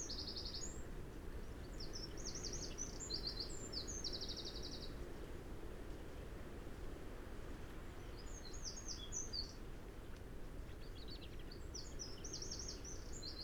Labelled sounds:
Eurasian Wren (Troglodytes troglodytes)
- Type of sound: song